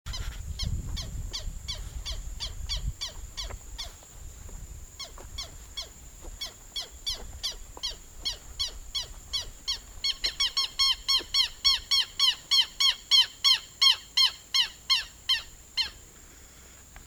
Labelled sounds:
Southern Lapwing (Vanellus chilensis)
- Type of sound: call
- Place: vereda El Delirio, Orocue, Casanare, Colombia
- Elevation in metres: 130
- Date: 2012-07-27 04:30